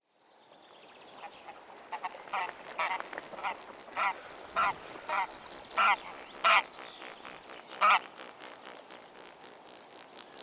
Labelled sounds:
Greylag Goose (Anser anser)
- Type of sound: call, flight call
- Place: Esiküla, Hiiu County, Estonia
- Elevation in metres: 0
- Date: 2022-05-15 08:30